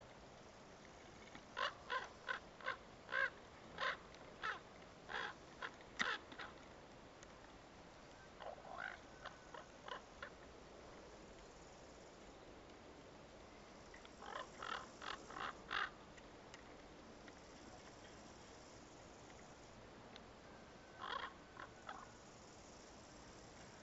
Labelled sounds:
Northern Raven (Corvus corax)
- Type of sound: song
- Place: Morgaushskiy rayon, Chuvashia, Russian Federation
- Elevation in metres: 140
- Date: 2013-07-24 11:30